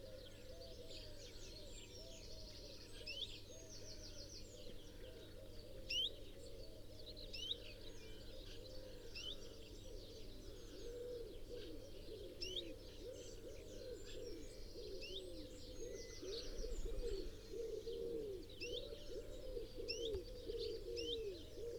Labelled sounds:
Common Chiffchaff (Phylloscopus collybita)
- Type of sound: call